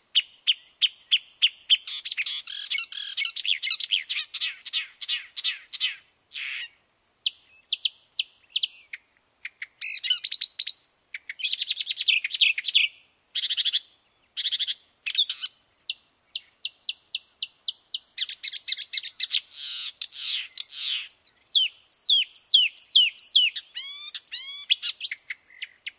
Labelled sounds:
Marsh Warbler (Acrocephalus palustris)